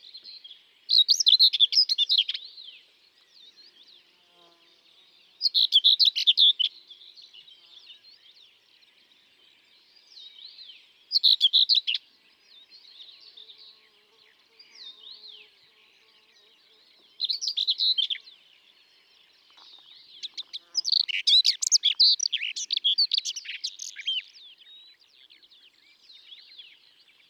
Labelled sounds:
Common Whitethroat (Curruca communis)
- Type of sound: song